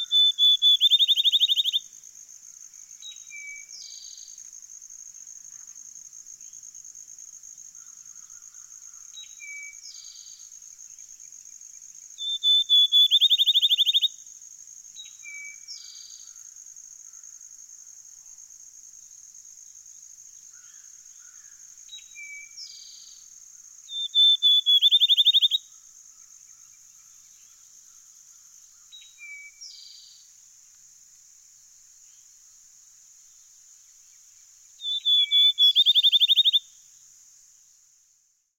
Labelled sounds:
Field Sparrow (Spizella pusilla)
- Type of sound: song